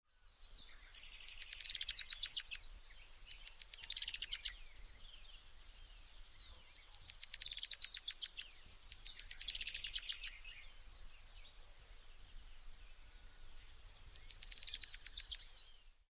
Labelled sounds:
Black-tailed Trainbearer (Lesbia victoriae)
- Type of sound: song
- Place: Bogota, Quebrada la Vieja, Colombia
- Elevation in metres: 2700
- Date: 2002-12-12 08:00